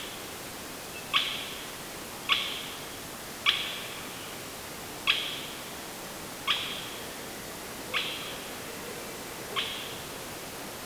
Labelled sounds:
African Goshawk (Accipiter tachiro)
- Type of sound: call